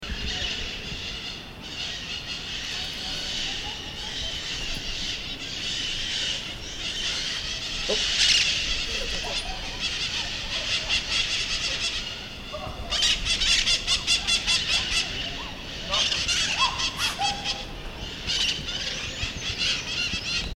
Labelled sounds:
White-eyed Parakeet (Psittacara leucophthalmus)
- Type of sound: flight call
- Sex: female, male
- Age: adult
- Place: São Paulo, São Paulo, São Paulo, Brazil
- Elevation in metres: 800
- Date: 2021-08-22 17:00
- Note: Recorded using Zoom H1N Handy Recorder. Recording was normalized to -5db in Audacity. Flock size was approximately 15 individuals